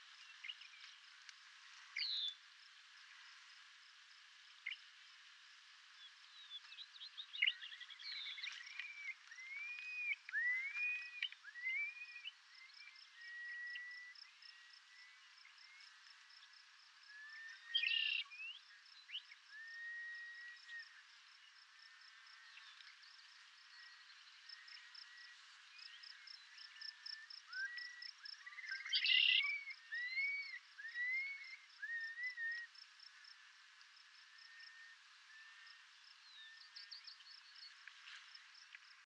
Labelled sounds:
Long-billed Curlew (Numenius americanus)